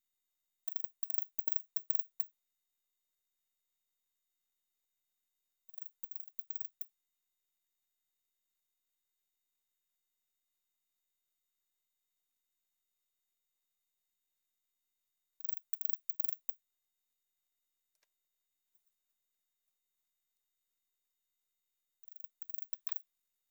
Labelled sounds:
Alpine Saw Bush-cricket (Barbitistes obtusus)
- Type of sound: calling song
- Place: Arrondissement de Nice (near Tende), Alpes-Maritimes, Provence-Alpes-Côte d'Azur, France
- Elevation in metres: 1700
- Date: 2023-08-23 08:00